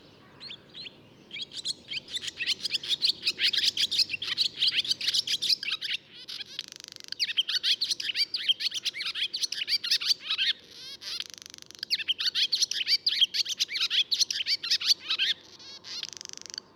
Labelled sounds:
Barn Swallow (Hirundo rustica)
- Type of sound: song
- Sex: male
- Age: adult
- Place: Chassey, Côte-d'Or, Bourgogne-Franche-Comté, France
- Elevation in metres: 311
- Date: 2020-07-07 11:00